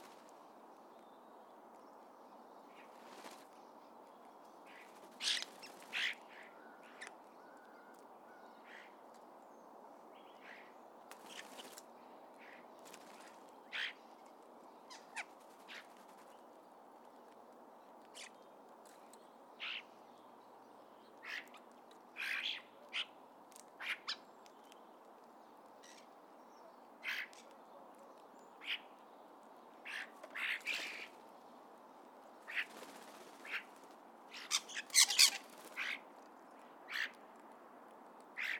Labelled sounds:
Common Starling (Sturnus vulgaris)
- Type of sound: call